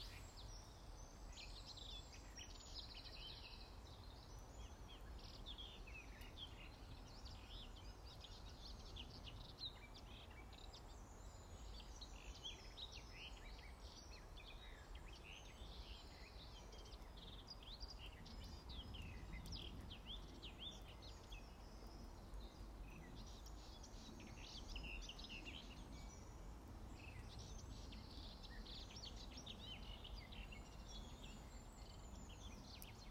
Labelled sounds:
Garden Warbler (Sylvia borin)
- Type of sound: song
- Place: Great Britain, Windsor and Maidenhead, England, United Kingdom
- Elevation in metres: 70
- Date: 2019-05-07 07:30
- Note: What bird is this?